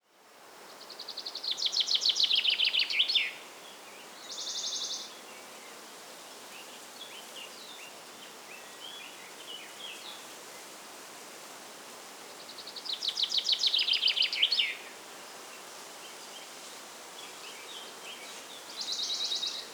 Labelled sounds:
Common Chaffinch (Fringilla coelebs)
- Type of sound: song
- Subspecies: coelebs
- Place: Andon, Alpes-Maritimes, Provence-Alpes-Côte d'Azur, France
- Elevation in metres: 1100
- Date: 2016-05-28 10:15